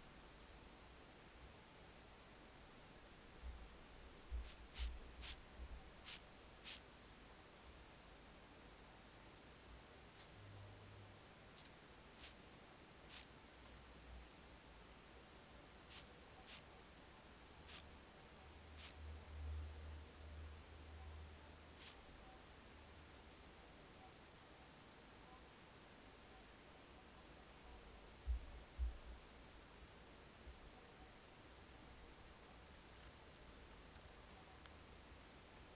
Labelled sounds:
Corsican Grasshopper (Chorthippus corsicus)
- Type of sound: calling song